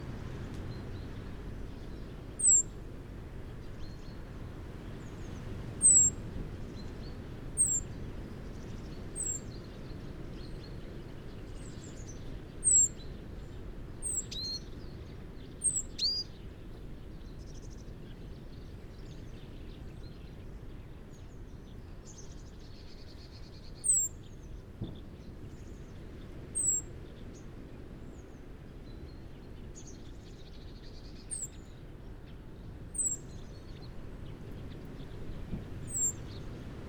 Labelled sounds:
Coal Tit (Periparus ater)
- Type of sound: call
- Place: Ryedale District (near Helperthorpe), North Yorkshire, England, United Kingdom
- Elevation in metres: 80
- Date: 2018-02-11 09:28
- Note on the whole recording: Coal tit call ... not filtered ... parabolic ... background noise ... high pitched calls ... lots of space ... lots of preening